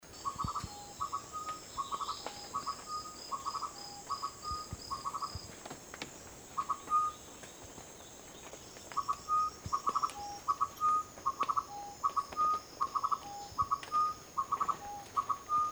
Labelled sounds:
Song Wren (Cyphorhinus phaeocephalus)
- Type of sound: song
- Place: Ecuador 20km NNE Pedro Vicente Maldonado, Imbabura, Ecuador
- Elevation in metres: 500
- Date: 1997-07-14 07:00